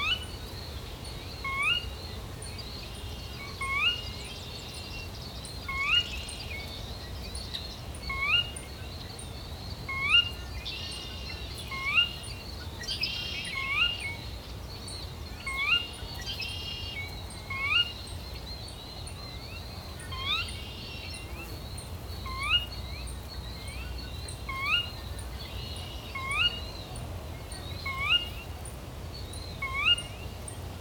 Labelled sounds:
Sora (Porzana carolina)
- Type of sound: song